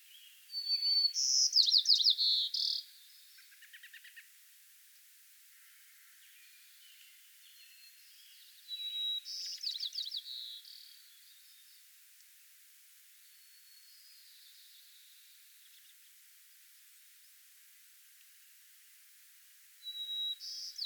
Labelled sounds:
White-crowned Sparrow (Zonotrichia leucophrys)
- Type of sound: song